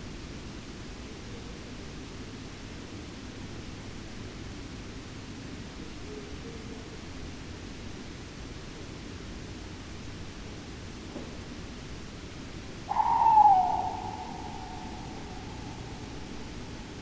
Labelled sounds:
Tawny Owl (Strix aluco)
- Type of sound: song